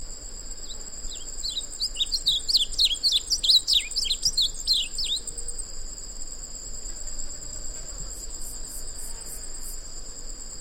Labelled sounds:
Varied Bunting (Passerina versicolor)
- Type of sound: song
- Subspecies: purpurascens
- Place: San Pedro La Junta, Puebla, Mexico
- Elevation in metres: 1100
- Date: 2016-08-10 18:00